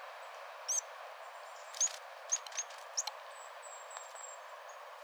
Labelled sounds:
Willow Tit (Poecile montanus)
- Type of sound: call
- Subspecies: kleinschmidti
- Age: adult
- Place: Loch Ken, Dumfries and Galloway, Scotland, United Kingdom
- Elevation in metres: 60
- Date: 2024-03-04 13:53
- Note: High pitched call of resident bird feeding in Oak tree